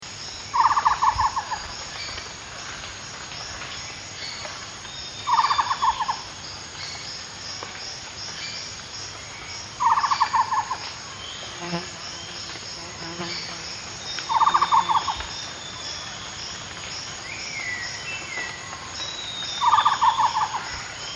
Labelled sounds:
Thrush-like Antpitta (Myrmothera campanisona)
- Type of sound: call
- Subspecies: minor
- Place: Tuichi-Hondo, 30 km se of Chalalan; Madidi NP, La Paz, Bolivia
- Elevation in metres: 350
- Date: 2001-03-05 7:32